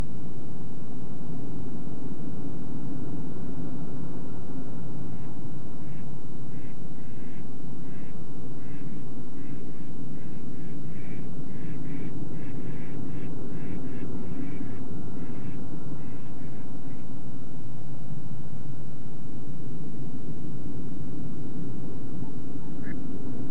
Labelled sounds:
Mallard (Anas platyrhynchos)
- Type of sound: nocturnal flight call
- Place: Tacumshane, Wexford, County Wexford, Ireland
- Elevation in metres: 0
- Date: 2022-01-28 21:57